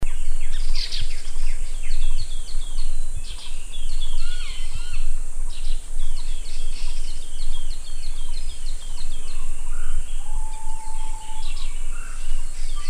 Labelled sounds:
Sultan Tit (Melanochlora sultanea)
- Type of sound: call
- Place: Digboi Oilfields, Assam, India
- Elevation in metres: 220
- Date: 2011-04-09